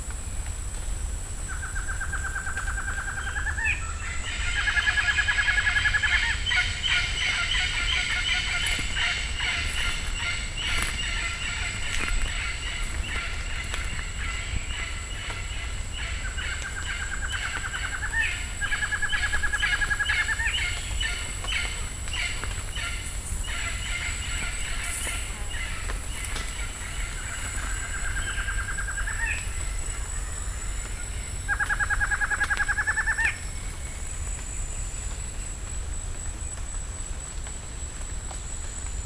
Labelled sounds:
Black-crowned Antshrike (Thamnophilus atrinucha)
- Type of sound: song